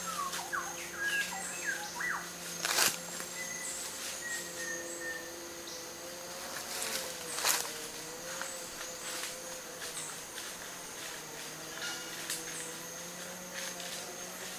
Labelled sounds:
Black-faced Antthrush (Formicarius analis)
- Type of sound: song
- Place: Vegachí, Antioquia, Colombia
- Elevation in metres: 1000
- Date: 2016-03-09 08:30
- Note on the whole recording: Several individuals were heard on forest interior in a large expanse of foothill and lowland forest , that unfortunately has been subject to extensive logging and mining for gold. Recording distance was 8 meters